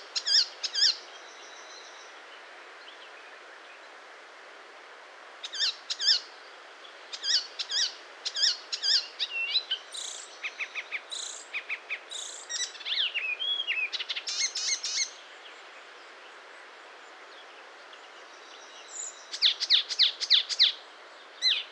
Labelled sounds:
Icterine Warbler (Hippolais icterina)
- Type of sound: song